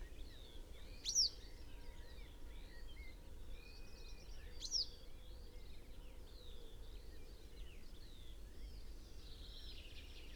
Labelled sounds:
Western Yellow Wagtail (Motacilla flava)